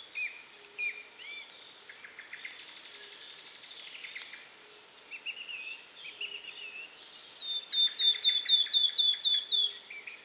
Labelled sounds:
Wood Warbler (Phylloscopus sibilatrix)
- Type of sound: song